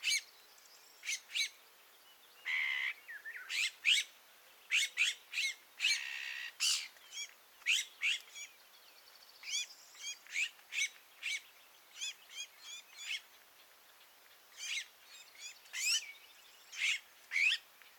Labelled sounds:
Iberian Magpie (Cyanopica cooki)